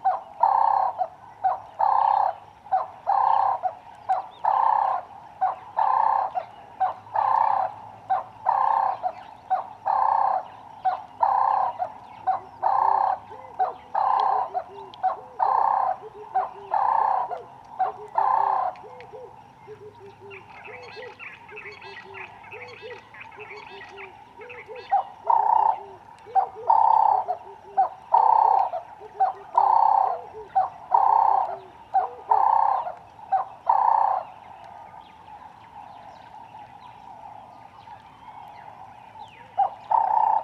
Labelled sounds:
Ring-necked Dove (Streptopelia capicola)
- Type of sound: song